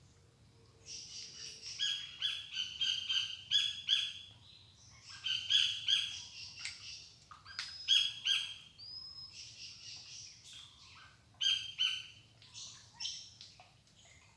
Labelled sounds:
Torresian Kingfisher (Todiramphus sordidus)
- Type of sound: call
- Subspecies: sordidus
- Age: adult
- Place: East Point, Darwin Municipality, Northern Territory, Australia
- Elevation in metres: 20
- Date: 2022-02-13 09:49